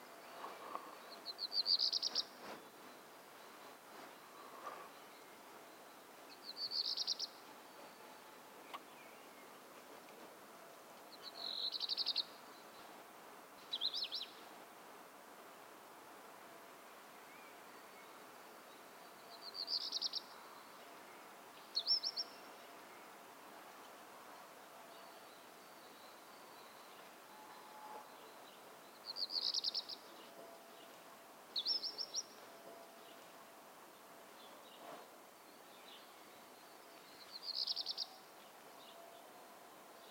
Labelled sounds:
Black Redstart (Phoenicurus ochruros)
- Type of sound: song